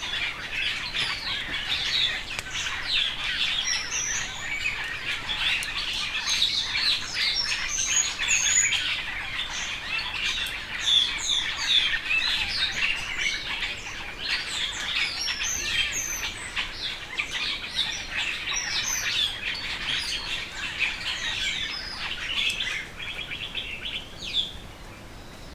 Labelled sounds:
Greater Blue-eared Starling (Lamprotornis chalybaeus)
- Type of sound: call